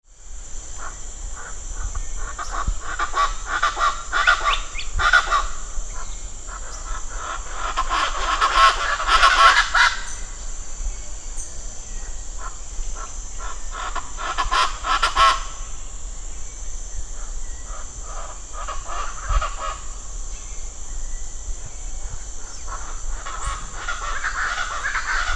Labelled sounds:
Speckled Chachalaca (Ortalis guttata)
- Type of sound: song?
- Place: Amazonia Lodge, Alto Madre de Dios, Peru
- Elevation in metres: 550
- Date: 2008-11-01 15:15